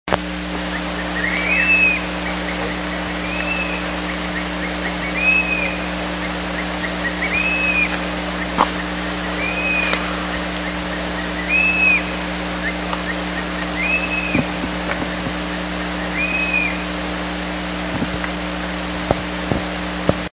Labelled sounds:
Black Hawk-Eagle (Spizaetus tyrannus)
- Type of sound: song
- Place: Taquara City Park - Duque de Caxias - RJ, Brazil
- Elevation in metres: 400
- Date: 2004-09-18 10:45